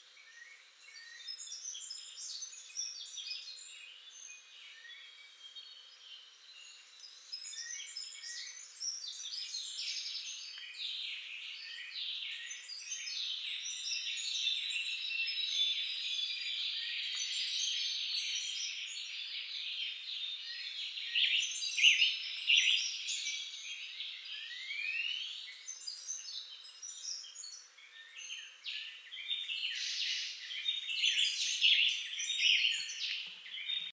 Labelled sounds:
Flame-colored Tanager (Piranga bidentata)
- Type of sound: song